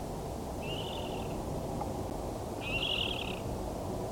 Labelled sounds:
Water Rail (Rallus aquaticus)
- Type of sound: nocturnal flight call
- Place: Toulon-sur-Arroux, Saône-et-Loire, Bourgogne-Franche-Comté, France
- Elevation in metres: 260
- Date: 2020-03-23 23:30
- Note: Enregistrement brut non modifié. Enregistreur posé en bordure de plan d'eau de nuit, migration nocturne